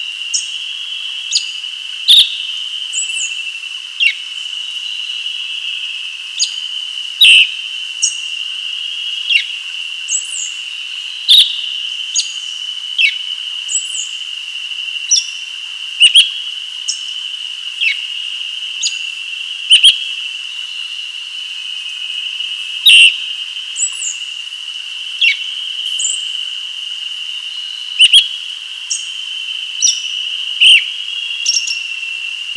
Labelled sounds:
Black-hooded Thrush (Turdus olivater)
- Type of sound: song